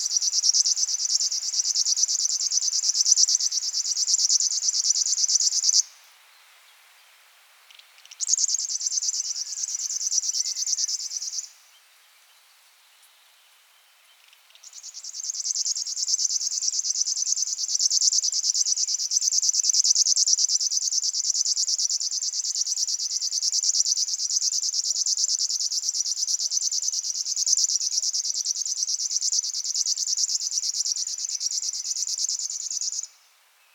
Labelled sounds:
River Warbler (Locustella fluviatilis)
- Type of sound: song